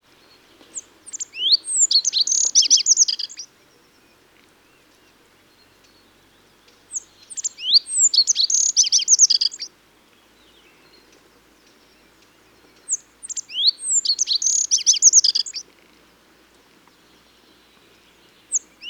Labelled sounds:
Rock Bunting (Emberiza cia)
- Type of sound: song
- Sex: male
- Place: PN de Monfrague, Extremadura, Spain
- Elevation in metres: 280
- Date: 2013-04-03 16:21